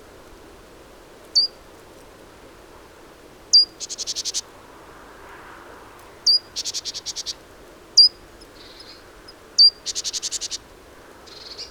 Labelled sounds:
Great Tit (Parus major)